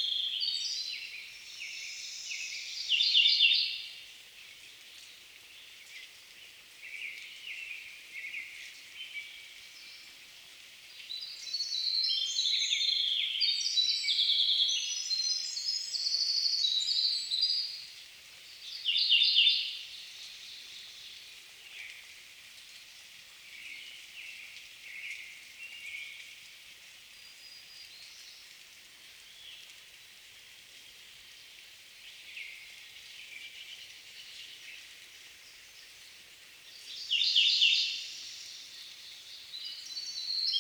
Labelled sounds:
Mourning Warbler (Geothlypis philadelphia)
- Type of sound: song